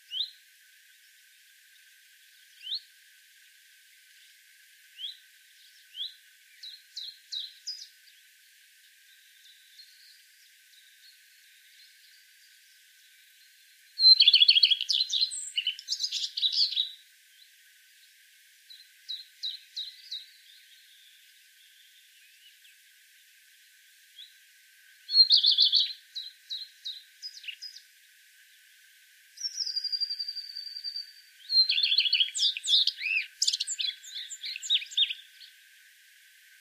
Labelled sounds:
Common Redstart (Phoenicurus phoenicurus)